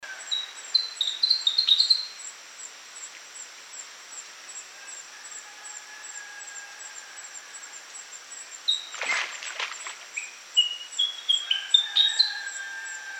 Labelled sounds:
Willie Wagtail (Rhipidura leucophrys)
- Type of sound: song
- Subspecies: melaleuca
- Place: near Hambere, Kolombangara, New Georgia Group, Western Province, Solomon Islands
- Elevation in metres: 5
- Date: 2015-09-05 06:39